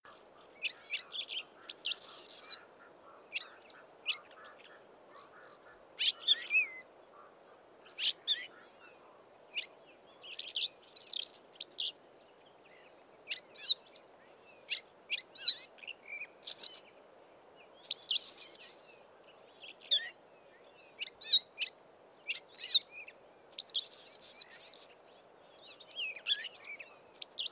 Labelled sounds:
Fiscal Flycatcher (Melaenornis silens)
- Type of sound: song
- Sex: male
- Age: adult
- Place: Aberdeen Plain (near Noagashoogte), Western District, Eastern Cape, South Africa
- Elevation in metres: 480
- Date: 2022-05-07 17:30
- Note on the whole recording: Adult male singing in the dusk chorus from the top of a tree just before going to roost on a calm evening in autumn. It appears to be mimicking the Diederik Cuckoo towards the end of the sound clip